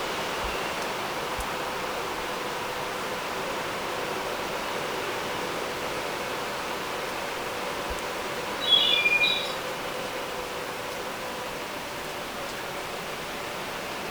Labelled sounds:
Ruddy-capped Nightingale-Thrush (Catharus frantzii)
- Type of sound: song